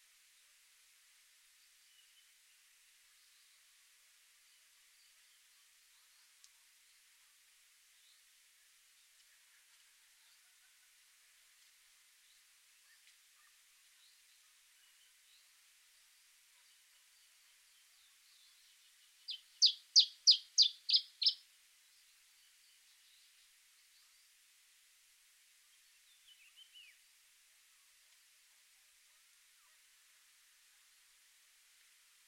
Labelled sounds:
Canary Islands Chiffchaff (Phylloscopus canariensis)
- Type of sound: song